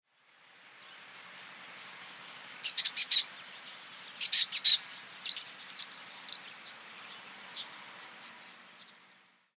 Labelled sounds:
Southern Double-collared Sunbird (Cinnyris chalybeus)
- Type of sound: alarm call, song
- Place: Langebaan Country Estate, Western Cape, South Africa
- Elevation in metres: 10
- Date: 2017-04-20 10:00
- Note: Harsh alarm-type calls, followed by a song sequence